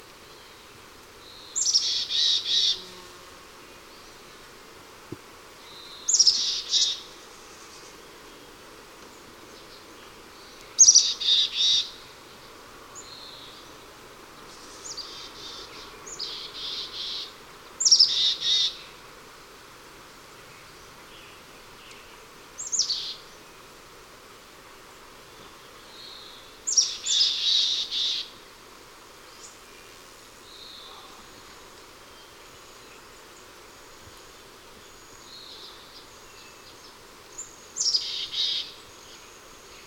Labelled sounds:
Mountain Chickadee (Poecile gambeli)
- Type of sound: song
- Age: adult
- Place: Flagstaff, Coconino County, Arizona, United States
- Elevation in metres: 2400
- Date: 2020-07-18 07:10